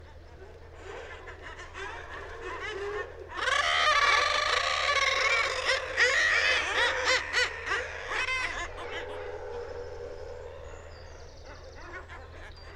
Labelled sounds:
Common Murre (Uria aalge)
- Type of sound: call
- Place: Wicklow, County Wicklow, Ireland
- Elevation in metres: 0
- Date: 2022-05-03 5:30